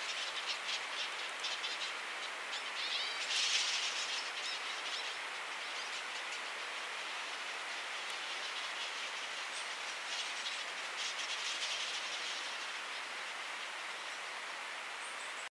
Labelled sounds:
Andean Siskin (Spinus spinescens)
- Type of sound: call